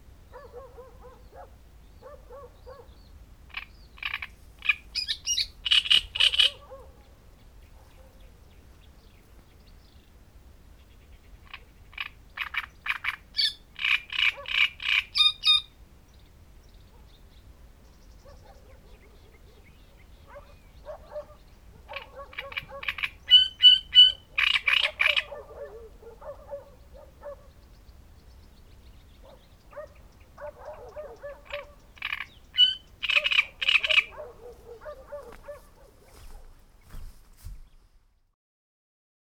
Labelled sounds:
Great Reed Warbler (Acrocephalus arundinaceus)
- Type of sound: song